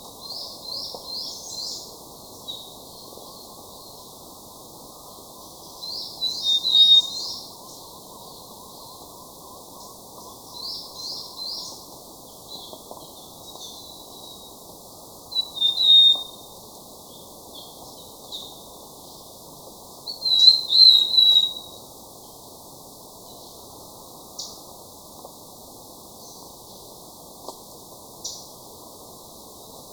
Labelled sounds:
Swynnerton's Robin (Swynnertonia swynnertoni)
- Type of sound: song